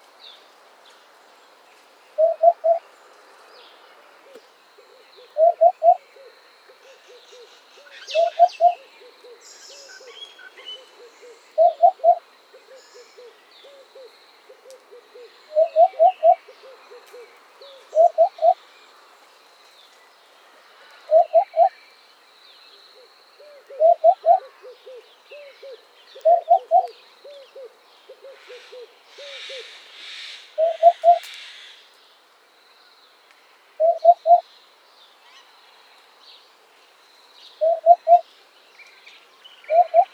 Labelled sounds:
African Hoopoe (Upupa africana)
- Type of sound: song